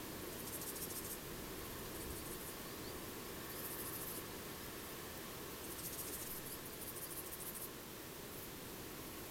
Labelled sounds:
Common Sandpiper (Actitis hypoleucos)
- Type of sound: nocturnal flight call
- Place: EIN Alta Garrotxa - Puig de les Bruixes, Spain
- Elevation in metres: 1300
- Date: 2020-09-18 20:37